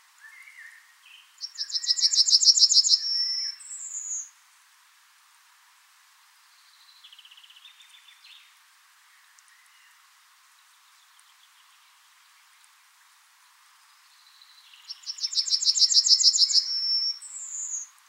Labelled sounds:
Yellowhammer (Emberiza citrinella)
- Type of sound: song